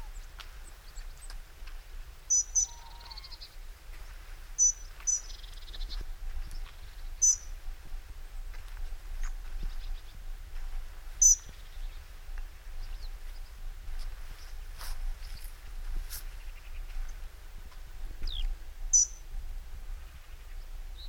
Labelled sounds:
Dunnock (Prunella modularis)